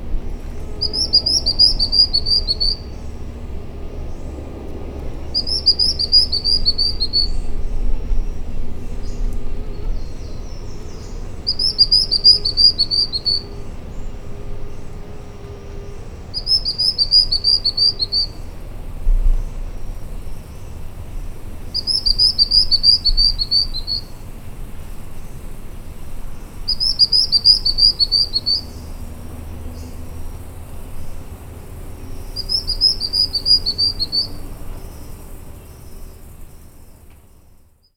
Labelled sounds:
White-bibbed Antbird (Myrmoderus loricatus)
- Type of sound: song